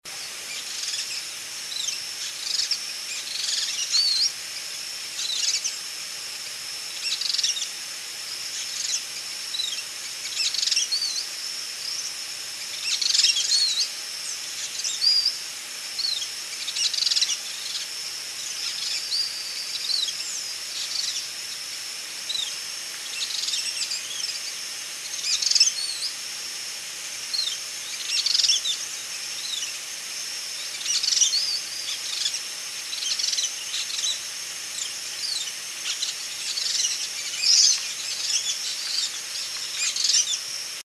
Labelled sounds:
Crested Becard (Pachyramphus validus)
- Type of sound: call, song
- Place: Bopiranga, Itanhaém, São Paulo, Brazil
- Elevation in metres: 10
- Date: 1990-02-03 8:00
- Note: Fita K7 01-15